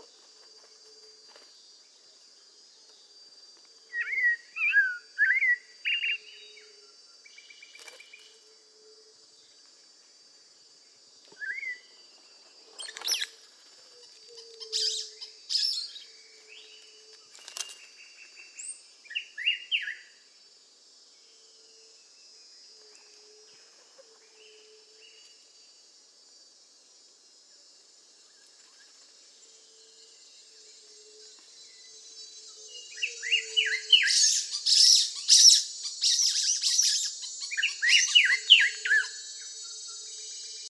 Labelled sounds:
Sulphur-bellied Flycatcher (Myiodynastes luteiventris)
- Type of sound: call